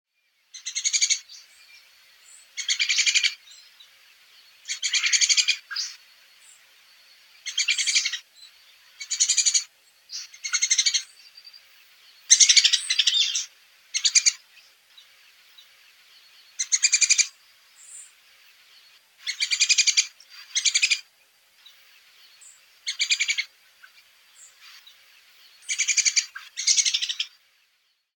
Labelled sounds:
Yellow-eared Woodpecker (Veniliornis maculifrons)
- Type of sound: alarm call
- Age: adult
- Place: Sertão do Cantagalo, Angra dos Reis, RJ, Brazil
- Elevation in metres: 130
- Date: 2021-07-16 07:10